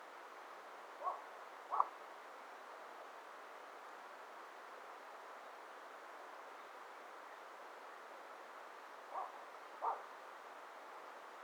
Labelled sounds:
Ural Owl (Strix uralensis)
- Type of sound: alarm call
- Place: Lutowiska, Bieszczady County, Podkarpackie Voivodeship, Poland
- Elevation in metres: 1200
- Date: 2020-04-18 20:25